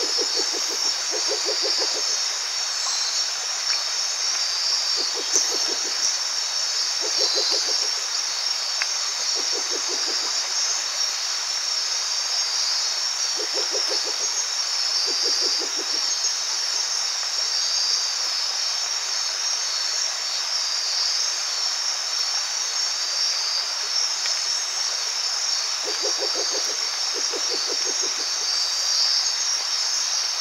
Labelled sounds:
Spectacled Owl (Pulsatrix perspicillata)
- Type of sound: song